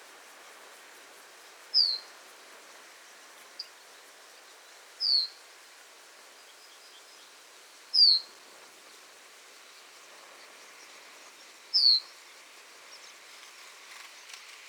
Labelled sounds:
Pine Bunting (Emberiza leucocephalos)